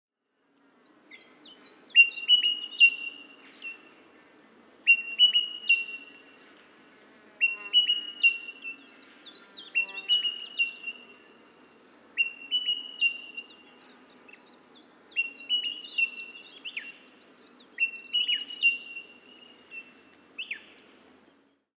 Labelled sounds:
Green Rosella (Platycercus caledonicus)
- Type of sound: song
- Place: Lune River, Huon Valley Council, Tasmania, Australia
- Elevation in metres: 50
- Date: 2020-11-18 18:30